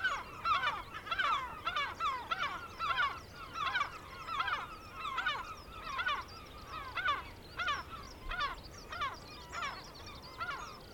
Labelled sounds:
European Herring Gull (Larus argentatus)